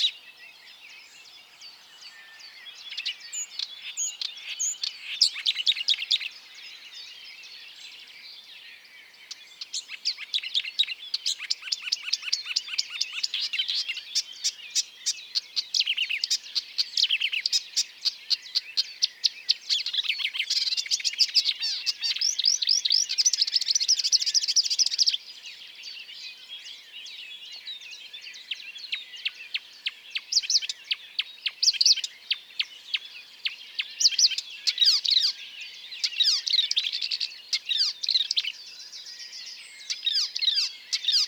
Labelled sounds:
Marsh Warbler (Acrocephalus palustris)